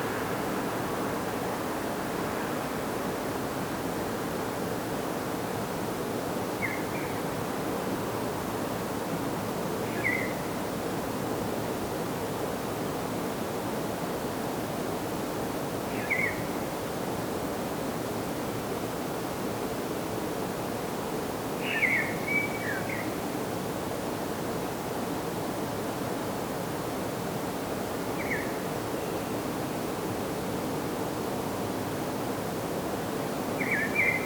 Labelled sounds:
Common Blackbird (Turdus merula)